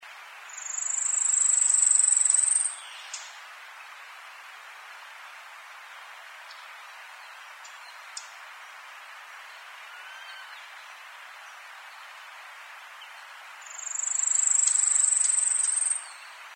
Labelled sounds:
Brown-capped Whitestart (Myioborus brunniceps)
- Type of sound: Song
- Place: Alarachi, Tarija, Bolivia
- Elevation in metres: 1400
- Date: 2004-08-31 7:05